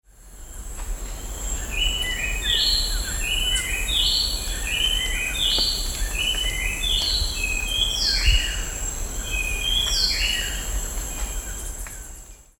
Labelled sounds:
White-breasted Wood Wren (Henicorhina leucosticta)
- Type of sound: duet
- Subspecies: inornata
- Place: Esmeraldas: Guadual, Río Cayapas, Ecuador
- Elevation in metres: 400
- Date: 1997-09-16